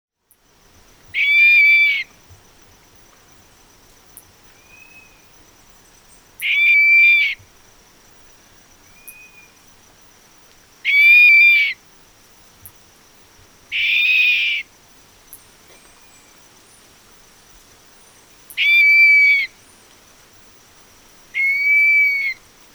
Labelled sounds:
Dusky-capped Flycatcher (Myiarchus tuberculifer)
- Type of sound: call
- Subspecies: tuberculifer
- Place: Wildsumaco, 5km NW Guagua Sumaco, Napo, Ecuador
- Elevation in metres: 1450
- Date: 2011-02-10 7:30
- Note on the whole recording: From roadside. Odd scratchy quality to this bird's call